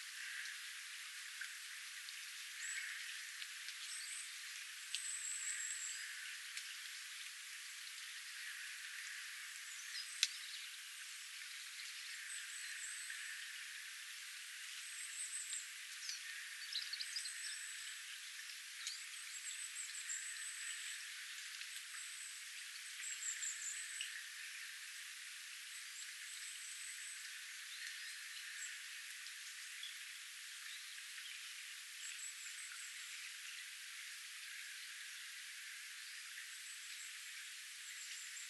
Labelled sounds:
Goldcrest (Regulus regulus)
- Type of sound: call